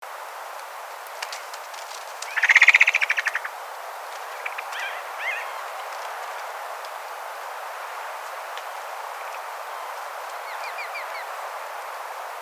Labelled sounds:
Pinyon Jay (Gymnorhinus cyanocephalus)
- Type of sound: call
- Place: McKenzie Hwy, Sisters, Deschutes County, Oregon, United States
- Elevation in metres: 1000
- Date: 2020-02-29 12:32